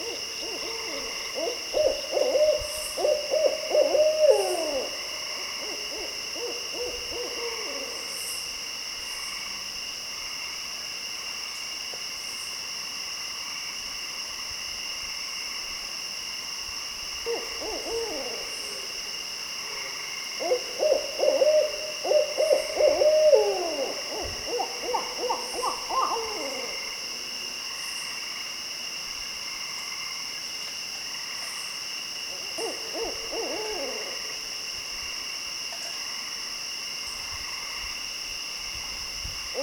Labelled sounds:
Barred Owl (Strix varia)
- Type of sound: call